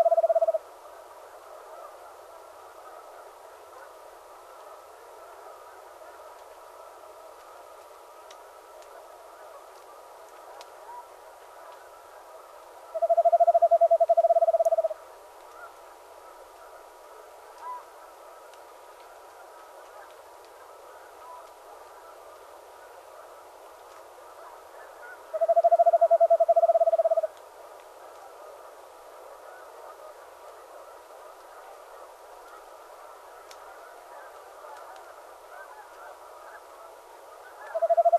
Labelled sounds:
Eastern Screech Owl (Megascops asio)
- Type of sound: song